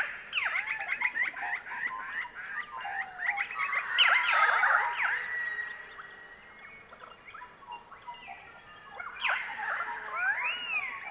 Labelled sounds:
Pied Currawong (Strepera graculina)
- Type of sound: song